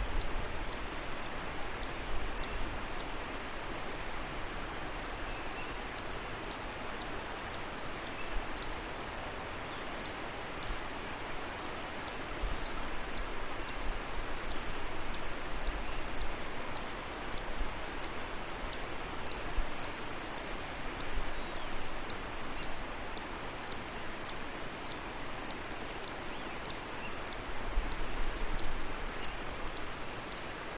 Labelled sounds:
Sparkling Violetear (Colibri coruscans)
- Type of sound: song